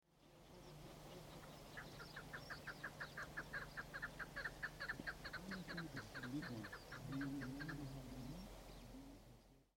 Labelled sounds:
Chukar Partridge (Alectoris chukar)
- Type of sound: call
- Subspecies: dzungarica
- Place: Mankhan, Khovd, Mongolia
- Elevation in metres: 1300
- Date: 2022-09-06 07:00